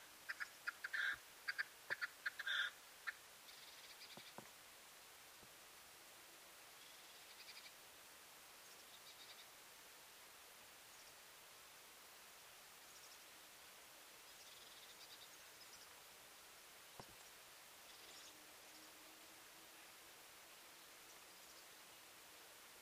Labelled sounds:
Red-legged Partridge (Alectoris rufa)
- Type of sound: song